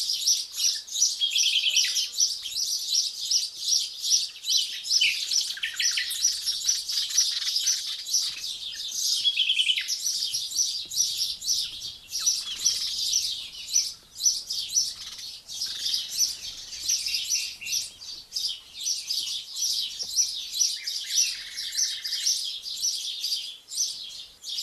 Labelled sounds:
House Sparrow (Passer domesticus)